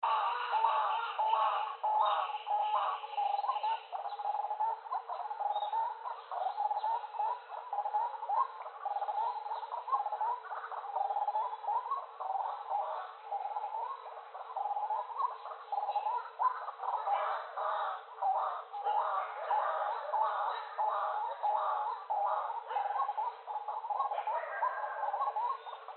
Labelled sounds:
White-breasted Waterhen (Amaurornis phoenicurus)
- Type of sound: call, song
- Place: Aldona, North Goa, Goa, India
- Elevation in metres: 0
- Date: 2012-05-05 19:09